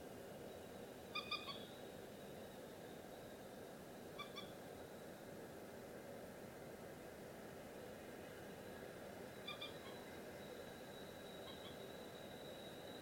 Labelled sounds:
Common Moorhen (Gallinula chloropus)
- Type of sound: nocturnal flight call
- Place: Saja and Nansa valleys (near Puente San Miguel), Cantabria, Cantabria, Spain
- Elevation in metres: 40
- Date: 2020-04-09 02:08